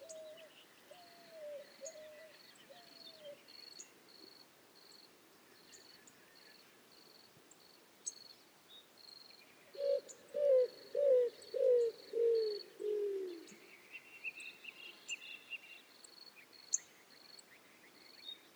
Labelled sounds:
Greater Roadrunner (Geococcyx californianus)
- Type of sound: song